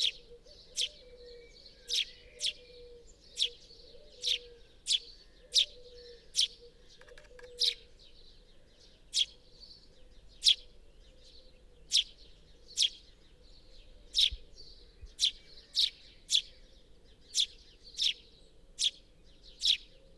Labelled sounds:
Eurasian Tree Sparrow (Passer montanus)
- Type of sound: call